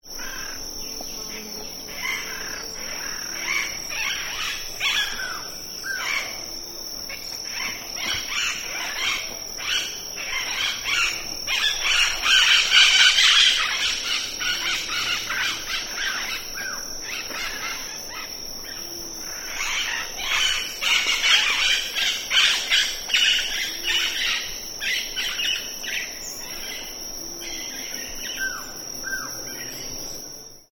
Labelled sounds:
Pacific Parakeet (Psittacara strenuus)
- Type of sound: call
- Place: Los Tarrales, Guatemala
- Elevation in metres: 1000
- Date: 2011-04-19 09:00
- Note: Moist broadleaf forest